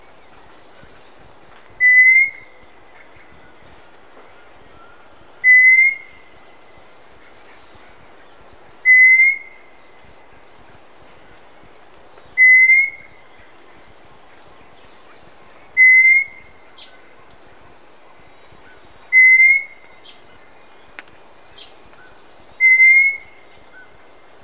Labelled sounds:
Cinereous Tinamou (Crypturellus cinereus)
- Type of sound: song
- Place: Manu Amazonia Lodge, Cuzco, Peru
- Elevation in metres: 200
- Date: 1995-07-01 06:15
- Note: ID certainty 100%. (Archiv. tape 29 side A track 9 seq. B)